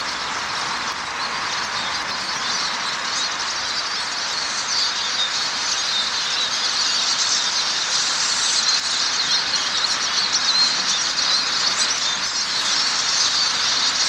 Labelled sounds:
Eurasian Siskin (Spinus spinus)
- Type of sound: call